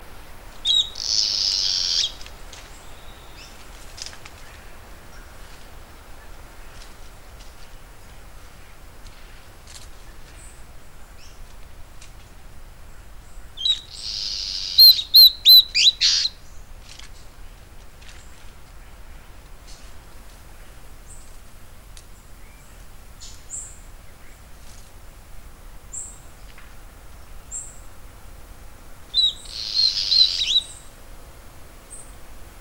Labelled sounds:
Ochre-rumped Antbird (Drymophila ochropyga)
- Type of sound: duet
- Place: Itatiaia National Park, Rio de Janeiro, Brazil
- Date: 2004-07-30 08:45
- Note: ID certainty 100%. (Archiv. tape 327 side B track 40 seq. A)